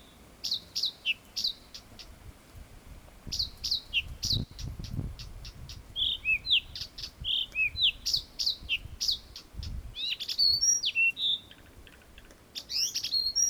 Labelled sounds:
Blyth's Reed Warbler (Acrocephalus dumetorum)
- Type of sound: song